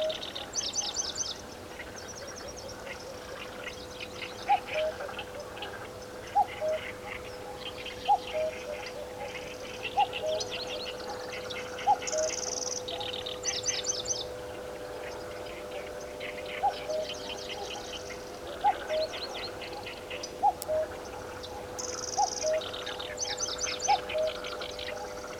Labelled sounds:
Pallas's Grasshopper Warbler (Helopsaltes certhiola)
- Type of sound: song